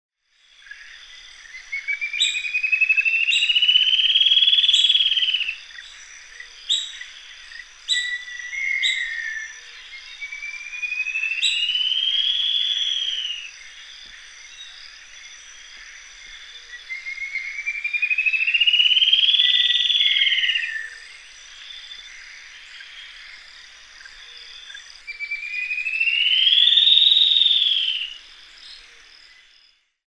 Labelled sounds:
Olivaceous Woodcreeper (Sittasomus griseicapillus)
- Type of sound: song
- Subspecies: griseus
- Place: Palmichal area, Carabobo, Venezuela
- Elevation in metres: 600
- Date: 1995-06-11 08:00
- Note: ID certainty 100%. (Archiv. tape 19 side A track 17 seq. A)